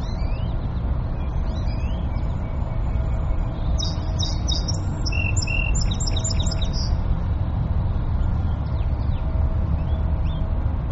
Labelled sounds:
Song Sparrow (Melospiza melodia)
- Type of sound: song